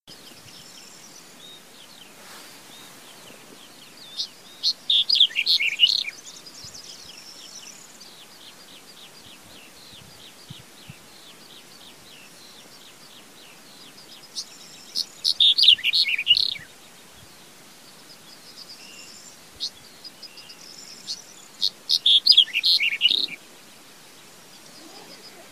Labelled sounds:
Black-headed Bunting (Emberiza melanocephala)
- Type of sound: song
- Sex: male
- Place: Kakheti, Georgia
- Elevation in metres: 750
- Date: 2017-05-13 06:30